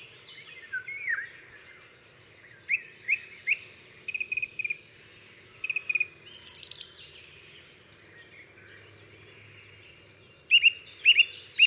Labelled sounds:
Song Thrush (Turdus philomelos)
- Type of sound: song